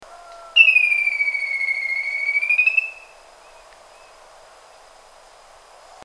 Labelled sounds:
Rufous-capped Antthrush (Formicarius colma)
- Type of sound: canto
- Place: Recanto dos Tucuns, Caxias-MA, Maranhão, Brazil
- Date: 2014-07-22 07:05
- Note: remarks:Companheiros tocando Neomorphus; habitat:Transição; recorder:Sony PCM-M10; microphone:Sennheiser ME-066; volume setting:??; weather:Ensolarado